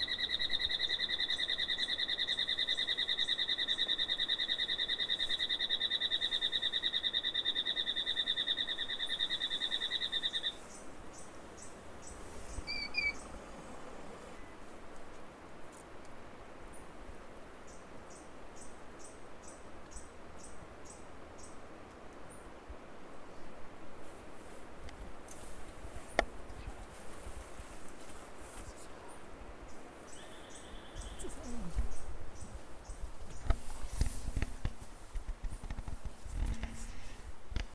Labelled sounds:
Paramillo Tapaculo (Scytalopus canus)
- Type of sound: song